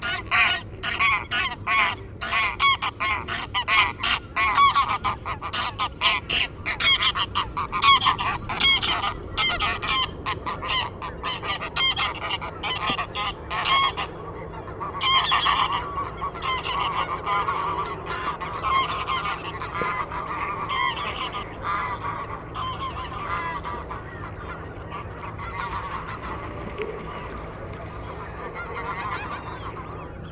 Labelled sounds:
Greylag Goose (Anser anser)
- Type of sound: call
- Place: De Blankaart, Diksmuide, West-Vlaanderen, Belgium
- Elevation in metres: 0
- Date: 2022-02-27 10:00
- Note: AUDACITY : juste raccourci le rush